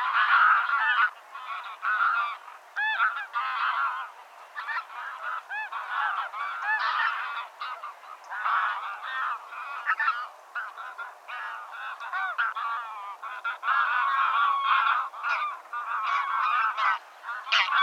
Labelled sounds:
Greylag Goose (Anser anser)